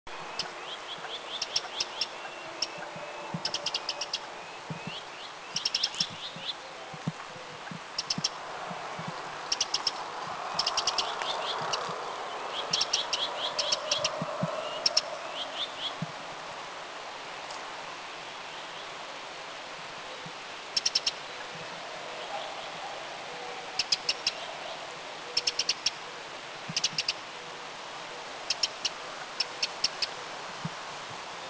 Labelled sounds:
Eurasian Wren (Troglodytes troglodytes)
- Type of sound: call
- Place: Viersel, Antwerp, Flanders, Belgium
- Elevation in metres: 10
- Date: 2010-05-15 08:00